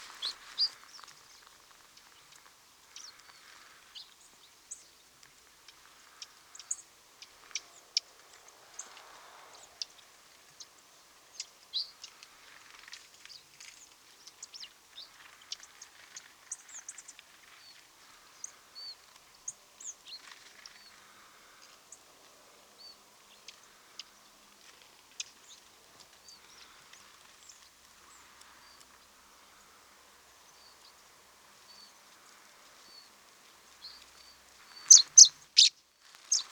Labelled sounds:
Pallas's Reed Bunting (Emberiza pallasi)
- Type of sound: call
- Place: Argalant, Töv, Mongolia
- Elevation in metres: 1200
- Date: 2022-09-10 08:00